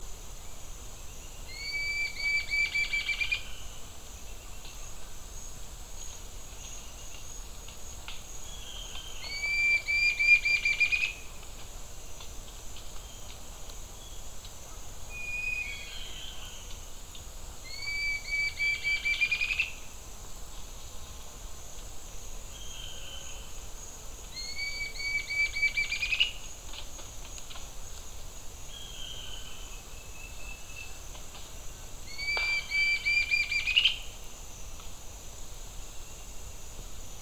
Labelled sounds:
Curve-billed Scythebill (Campylorhamphus procurvoides)